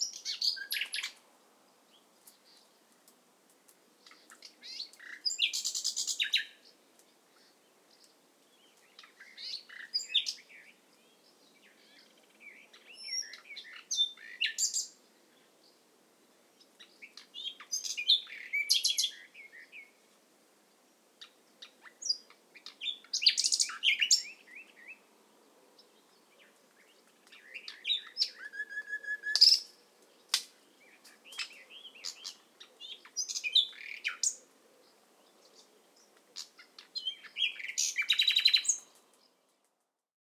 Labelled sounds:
Common Nightingale (Luscinia megarhynchos)
- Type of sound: song